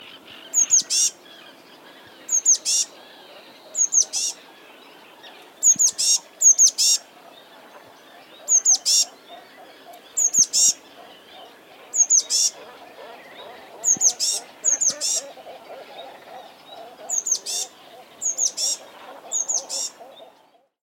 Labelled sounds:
Eurasian Blue Tit (Cyanistes caeruleus)
- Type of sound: call
- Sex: male
- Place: Gampelen, Erlach, Bern, Switzerland
- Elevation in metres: 440
- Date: 2018-04-23 10:00